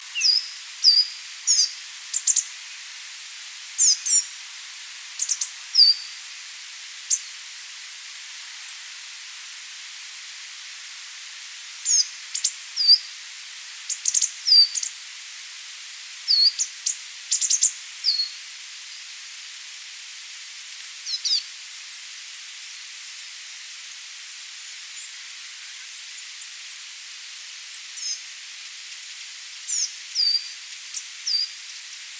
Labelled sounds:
Coal Tit (Periparus ater)
- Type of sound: call
- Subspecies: ater
- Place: Garmisch-Partenkirchen (near Mittenwald), Oberbayern, Bayern, Germany
- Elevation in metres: 1300
- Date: 2017-08-23 08:00
- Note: various calls